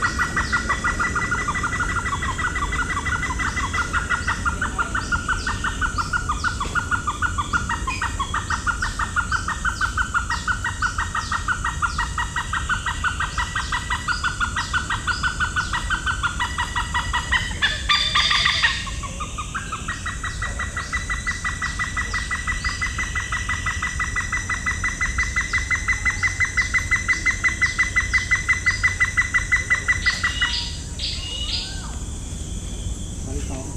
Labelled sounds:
Oriental Pied Hornbill (Anthracoceros albirostris)
- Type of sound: call
- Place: Chek Jawa Wetlands (near Singapore), Singapore
- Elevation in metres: 10
- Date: 2022-04-03 9:06